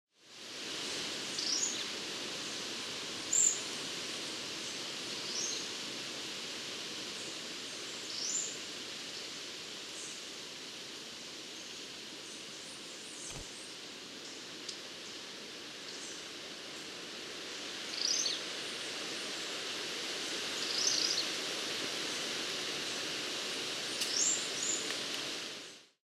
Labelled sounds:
White-ruffed Manakin (Corapipo altera)
- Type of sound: call
- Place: Altos del Maria area, Panama
- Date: 2015-02-26 9:00